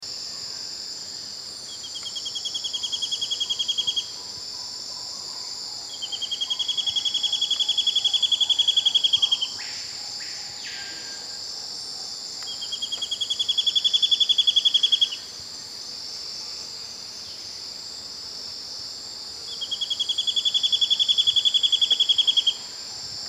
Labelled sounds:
Spot-winged Antbird (Myrmelastes leucostigma)
- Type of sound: song
- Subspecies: leucostigma
- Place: Saül, French Guiana
- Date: 2010-01-27 10:00